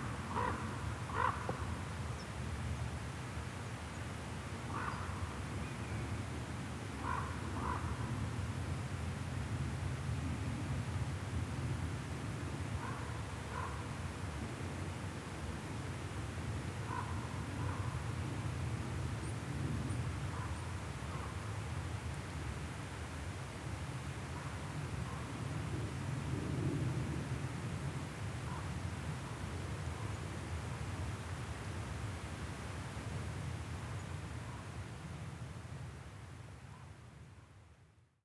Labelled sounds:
Northern Raven (Corvus corax)